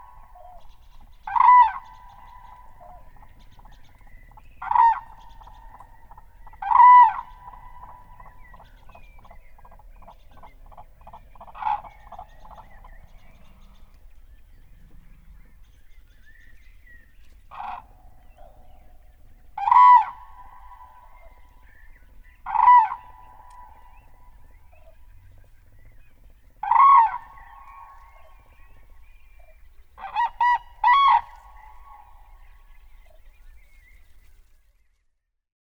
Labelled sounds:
Common Crane (Grus grus)